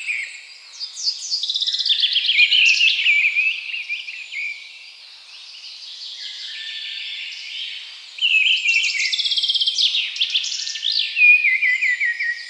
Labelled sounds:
Mistle Thrush (Turdus viscivorus)
- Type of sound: song